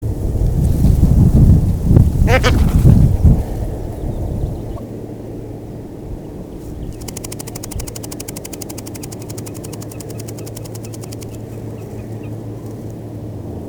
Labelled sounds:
Ruff (Calidris pugnax)
- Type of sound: call
- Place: Noyabrsk, Gorod Noyabr'sk, Yamalo-Nenets Autonomous Okrug, Russian Federation
- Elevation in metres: 100
- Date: 2018-06-04 08:30